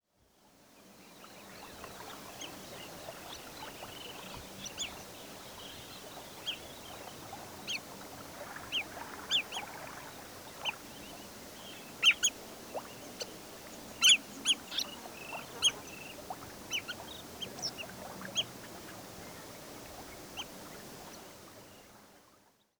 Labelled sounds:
Marsh Sandpiper (Tringa stagnatilis)
- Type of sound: call, flight call
- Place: Jiuduansha Wetland National Nature Reserve, Shanghai, China
- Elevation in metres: 0
- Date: 2023-09-07 17:17